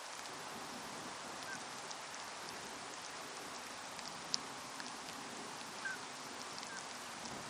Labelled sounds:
Common Scoter (Melanitta nigra)
- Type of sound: nocturnal flight call
- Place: Arrondissement de Vannes (near Sérent), Morbihan, Brittany, France
- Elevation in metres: 60
- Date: 2024-03-15 23:00